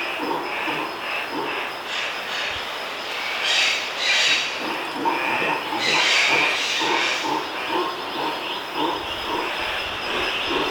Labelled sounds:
Andean Cock-of-the-rock (Rupicola peruvianus)